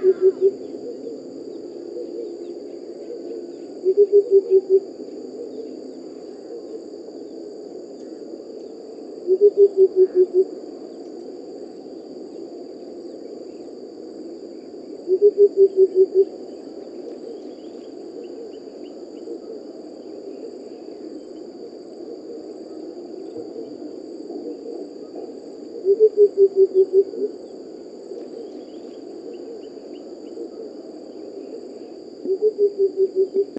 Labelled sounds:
Blue-headed Coucal (Centropus monachus)
- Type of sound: song